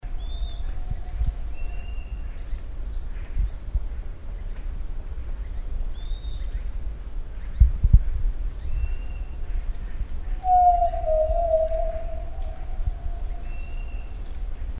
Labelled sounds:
Yellow-legged Tinamou (Crypturellus noctivagus)
- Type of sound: song
- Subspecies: noctivagus
- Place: Marliéria, Marliéria, Minas Gerais, Brazil
- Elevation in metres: 550
- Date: 2015-09-07 10:00